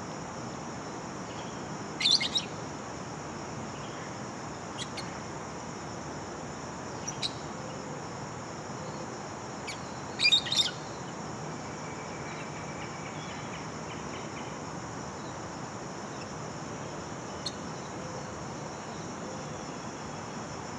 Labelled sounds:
Rosy-faced Lovebird (Agapornis roseicollis)
- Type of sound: call